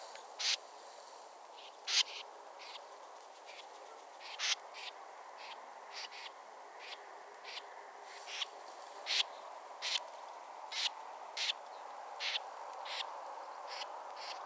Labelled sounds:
Common Snipe (Gallinago gallinago)
- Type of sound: flight call
- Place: Degernäs, Umeå, Västerbottens län, Sweden
- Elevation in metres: 10
- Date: 2018-08-31 07:00